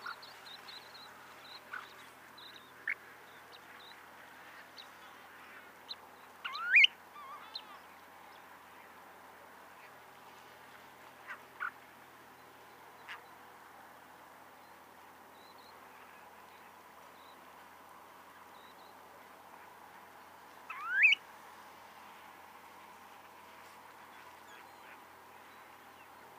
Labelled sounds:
Snowy Plover (Charadrius nivosus)
- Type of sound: call